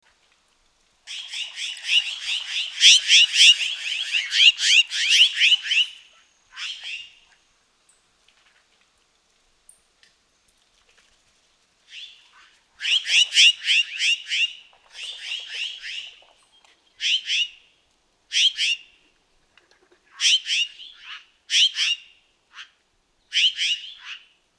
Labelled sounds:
Transvolcanic Jay (Aphelocoma ultramarina)
- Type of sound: call
- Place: Cerro La Bufa, San Sebastián del Oeste, Jalisco, Mexico
- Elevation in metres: 2500
- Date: 2015-05-26 15:00
- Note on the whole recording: calls from the same flock as in XC265478, in response to playback